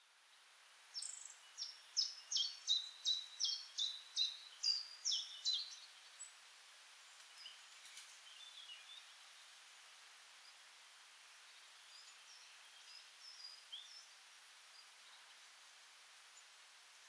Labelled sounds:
Common Chiffchaff (Phylloscopus collybita)
- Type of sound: song
- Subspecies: collybita
- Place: Hobokense Polder, Antwerpen, Belgium
- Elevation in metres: 0
- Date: 2017-07-19 07:30